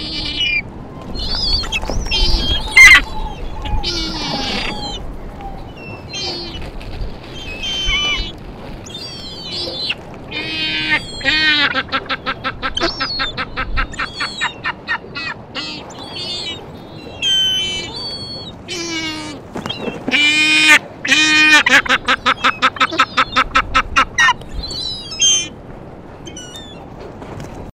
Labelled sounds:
Caspian Gull (Larus cachinnans)
- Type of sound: call